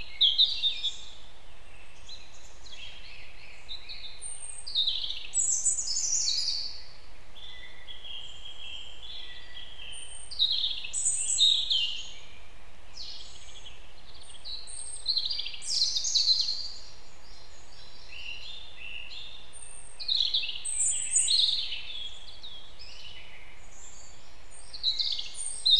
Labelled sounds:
European Robin (Erithacus rubecula)
- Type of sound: song